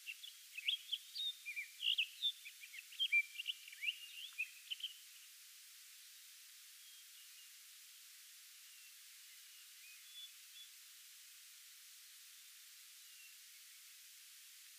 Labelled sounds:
Townsend's Solitaire (Myadestes townsendi)
- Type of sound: flight song